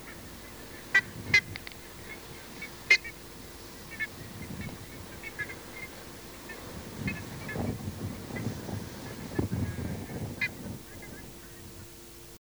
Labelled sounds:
Black-faced Ibis (Theristicus melanopis)
- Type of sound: flight call